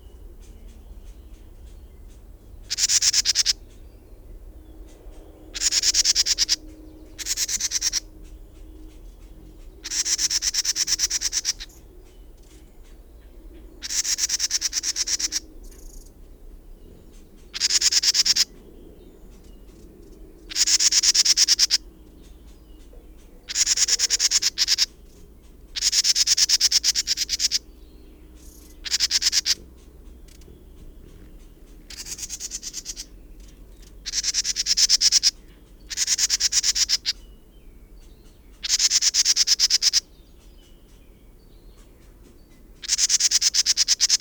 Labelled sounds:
House Wren (Troglodytes aedon)
- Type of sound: call